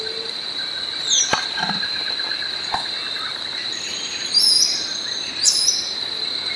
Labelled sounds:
Crested Becard (Pachyramphus validus)
- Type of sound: call
- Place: Parque Estadual Altamiro de Moura Pacheco, Goianápolis, Goiás, Brazil
- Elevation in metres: 800
- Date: 2021-06-15 8:02